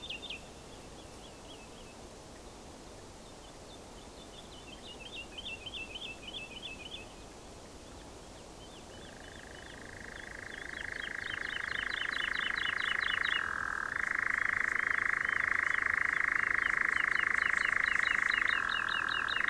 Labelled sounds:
European Nightjar (Caprimulgus europaeus)
- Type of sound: song